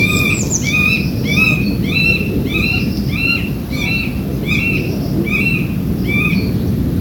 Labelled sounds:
Middle Spotted Woodpecker (Dendrocoptes medius)
- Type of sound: call
- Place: Vienna (near Wien), Wien, Wien, Austria
- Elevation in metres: 240
- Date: 2023-02-08 09:30
- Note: Species known to be present since January (visual and acoustic ID). Some days later I observed an individual at a public bird feeder next to the recording location